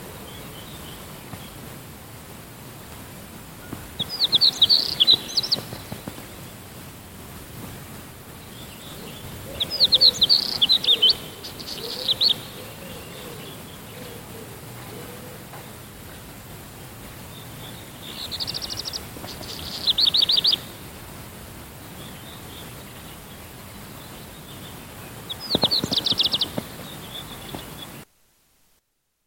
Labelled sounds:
Black Redstart (Phoenicurus ochruros)
- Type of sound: song